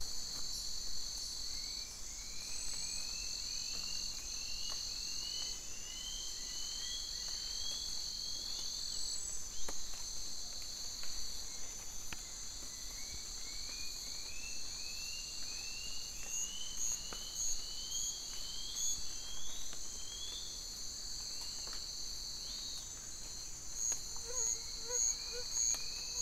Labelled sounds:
Grey Antwren (Myrmotherula menetriesii)
- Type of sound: song
- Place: Sinchichicta 1, Orellana, Ecuador
- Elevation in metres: 220
- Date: 2014-08-03 09:00